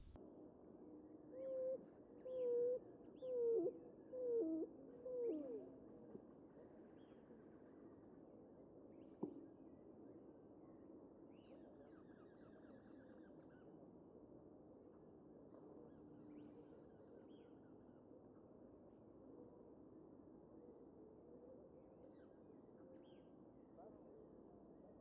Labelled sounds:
Lesser Roadrunner (Geococcyx velox)
- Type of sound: song
- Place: San Pablo Etla, San Pablo Etla, Oaxaca, Mexico
- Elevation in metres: 1700
- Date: 2021-05-11 07:30